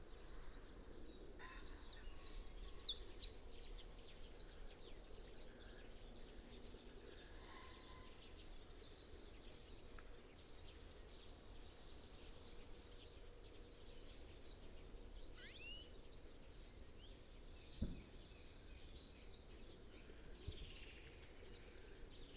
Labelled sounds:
Common Chiffchaff (Phylloscopus collybita)
- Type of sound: song
- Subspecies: collybita
- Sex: male
- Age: adult
- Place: Ryedale District (near West Lutton), North Yorkshire, England, United Kingdom
- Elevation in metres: 100
- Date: 2022-04-17 06:39
- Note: Chiffchaff song ... not edited ...background noise